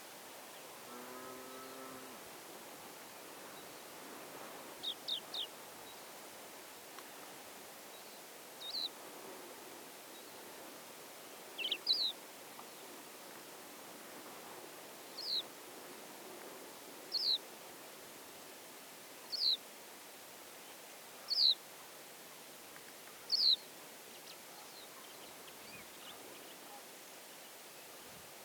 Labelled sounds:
Red-capped Lark (Calandrella cinerea)
- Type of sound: song